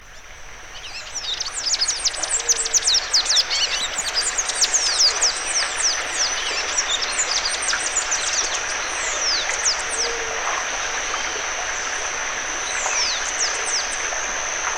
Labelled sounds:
Palm Tanager (Thraupis palmarum)
- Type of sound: song
- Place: Casa Maria, Carabobo, Venezuela
- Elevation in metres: 700
- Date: 1997-03-16 13:00
- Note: ID certainty 100%. (Archiv. tape 56 side B track 12 seq. A)